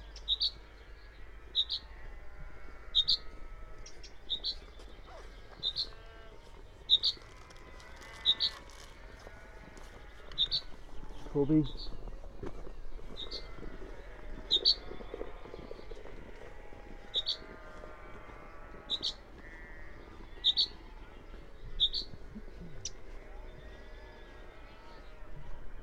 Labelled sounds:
Common Chaffinch (Fringilla coelebs)
- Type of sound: song